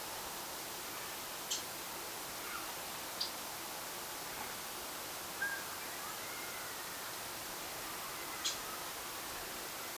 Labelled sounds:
Wilson's Warbler (Cardellina pusilla)
- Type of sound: call
- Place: Fire Brand Pass trail, GNP, Glacier County, Montana, United States
- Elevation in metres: 1600
- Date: 2017-09-04 18:22